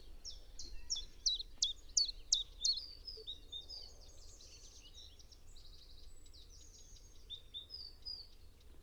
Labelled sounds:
Common Chiffchaff (Phylloscopus collybita)
- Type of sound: song
- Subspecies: collybita
- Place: Ryedale District (near Helperthorpe), North Yorkshire, England, United Kingdom
- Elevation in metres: 80
- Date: 2023-05-06 06:54